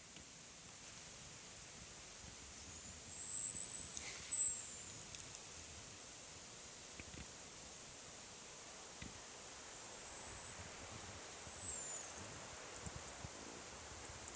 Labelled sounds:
Costa's Hummingbird (Calypte costae)
- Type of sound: flight display